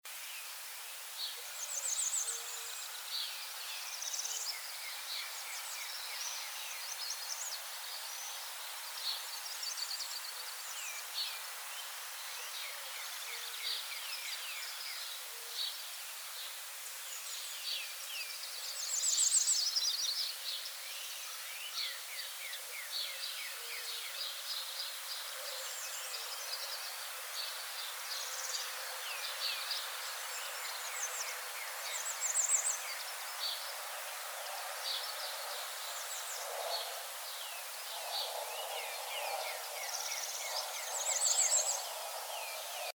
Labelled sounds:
Bay-breasted Warbler (Setophaga castanea)
- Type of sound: song
- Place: Glenridge Parkway, Montclair, Essex County, NJ, United States
- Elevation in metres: 80
- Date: 1996-05-11
- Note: Natural song from a male in oaks in suburban neighborhood